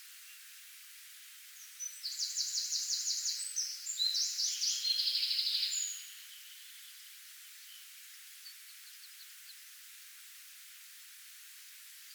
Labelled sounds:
Eurasian Wren (Troglodytes troglodytes)
- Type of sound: song